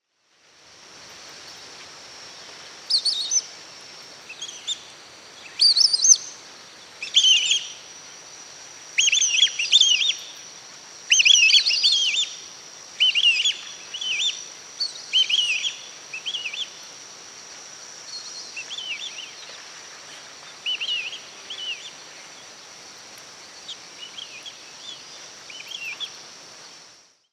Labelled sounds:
Spotted Whistling Duck (Dendrocygna guttata)
- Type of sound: call
- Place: Twelve Mile Lagoon, Lakefield National Park, Queensland, Australia
- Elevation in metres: 50
- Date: 2018-09-04 02:00